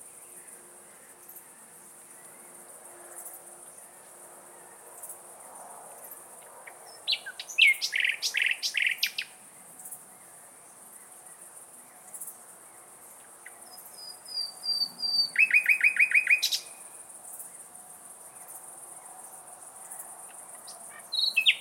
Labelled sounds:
Common Nightingale (Luscinia megarhynchos)
- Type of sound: song